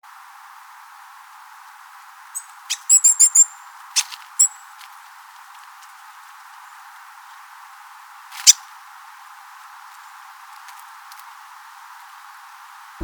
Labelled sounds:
Willow Tit (Poecile montanus)
- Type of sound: call
- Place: Cheboksary, gorod Cheboksary, Республика Чувашская - Чувашия, Russian Federation
- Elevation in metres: 190
- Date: 2016-10-05 09:30